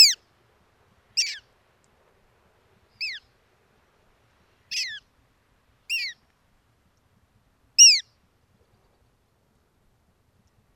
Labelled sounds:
Stout-billed Cinclodes (Cinclodes excelsior)
- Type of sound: call